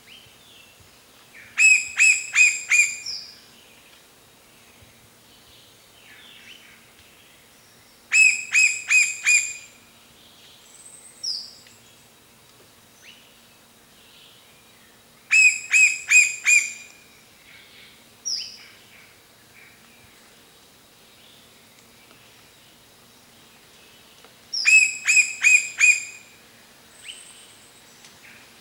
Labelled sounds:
Ochre-backed Woodpecker (Celeus ochraceus)
- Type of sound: song